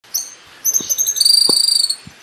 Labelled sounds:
Cattle Tyrant (Machetornis rixosa)
- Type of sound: song
- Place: Pousada Piuval, Transpantaneira km 12, Poconé, MT, Brazil
- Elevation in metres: 120
- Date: 2017-10-14 15:32